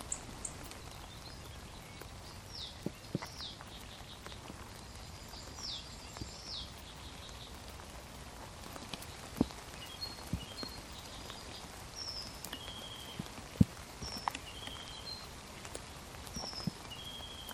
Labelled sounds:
Blyth's Reed Warbler (Acrocephalus dumetorum)
- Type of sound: song